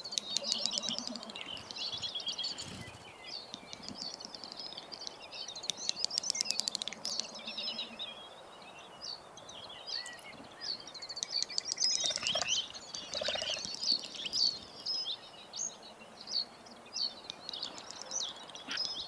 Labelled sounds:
Great Snipe (Gallinago media)
- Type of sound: lekking display mail